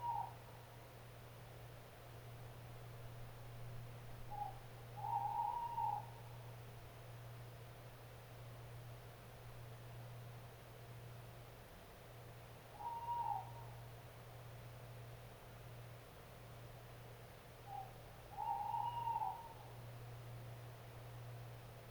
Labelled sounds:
Tawny Owl (Strix aluco)